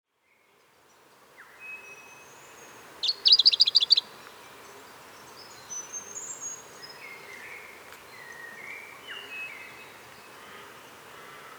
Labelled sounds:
Pink Robin (Petroica rodinogaster)
- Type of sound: song
- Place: Latrobe, Latrobe Council, Tasmania, Australia
- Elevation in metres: 10
- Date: 2019-10-03 09:00